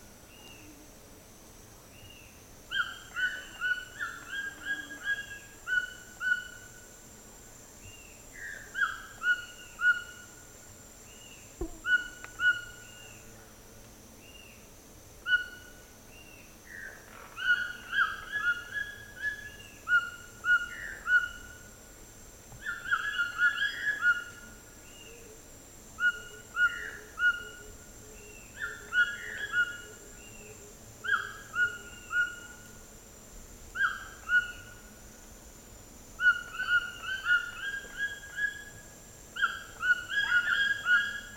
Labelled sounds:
White-throated Toucan (Ramphastos tucanus)
- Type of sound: song